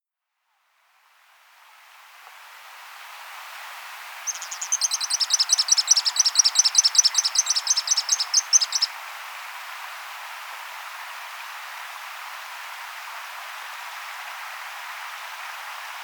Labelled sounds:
Plain-mantled Tit-Spinetail (Leptasthenura aegithaloides)
- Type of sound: song
- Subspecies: aegithaloides
- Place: Estero Los Recauquenes, Santiago, Región Metropolitana, Chile
- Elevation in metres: 1300
- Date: 2019-10-27 14:00